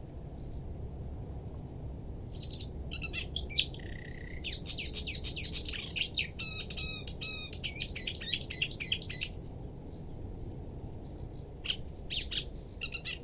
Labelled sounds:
Marsh Warbler (Acrocephalus palustris)
- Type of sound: song